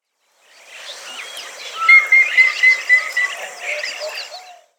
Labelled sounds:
Grey-headed Woodpecker (Picus canus)
- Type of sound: song
- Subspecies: sanguiniceps
- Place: Chitwan (near Ratnanagar), Narayani, Central Region, Nepal
- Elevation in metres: 190
- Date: 2013-03-30 08:30